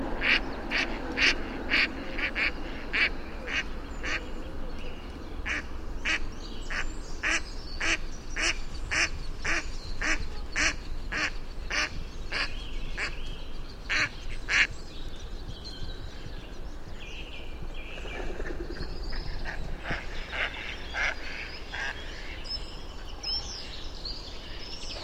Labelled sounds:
Mallard (Anas platyrhynchos)
- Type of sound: call
- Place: Valle du gesvres entre pont de forges et Pont de la Verriere, La Chapelle-sur-Erdre, Loire-Atlantique, Pays de la Loire, France
- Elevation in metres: 10
- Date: 2016-01-10 09:30